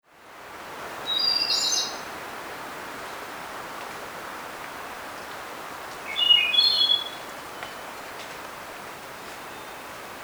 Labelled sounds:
Ruddy-capped Nightingale-Thrush (Catharus frantzii)
- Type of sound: song
- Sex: male
- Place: Cusuco National Park, Honduras
- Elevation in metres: 2000
- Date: 2016-07-14 10:00